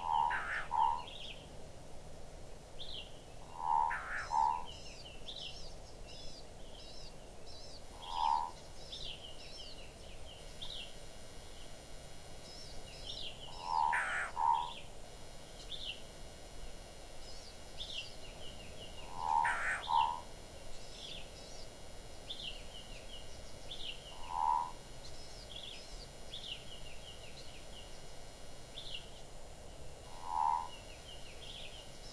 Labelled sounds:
East Coast Boubou (Laniarius sublacteus)